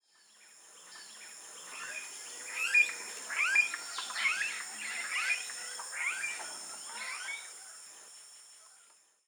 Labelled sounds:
Smooth-billed Ani (Crotophaga ani)
- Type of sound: call
- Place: Bayano Ecolodge, Lake Bayano, Panama
- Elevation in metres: 70
- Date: 2023-12-22 06:36